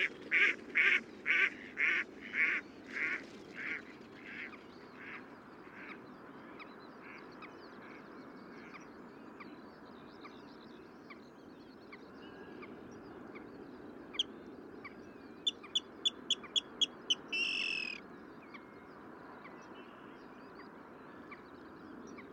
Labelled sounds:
Water Rail (Rallus aquaticus)
- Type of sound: call